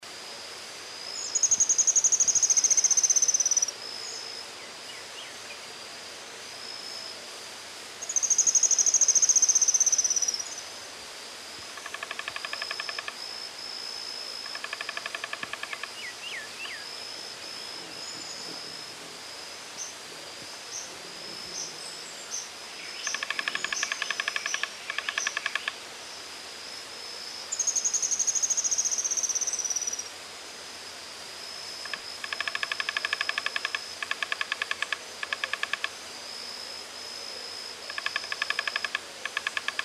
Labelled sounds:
White-wedged Piculet (Picumnus albosquamatus)
- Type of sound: call, drumming, song
- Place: Rio Araguaia, Parque Estadual do Cantão, Pium, Tocantins, Brazil
- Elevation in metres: 160
- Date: 1999-08-29 7:40
- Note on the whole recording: DCB 268-3